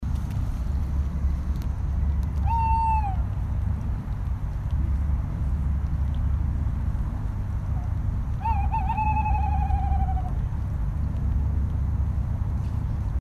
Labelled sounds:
Tawny Owl (Strix aluco)
- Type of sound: song
- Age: adult
- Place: İstanbul, Üsküdar, İstanbul, Turkey
- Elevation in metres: 60
- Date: 2020-10-12 19:30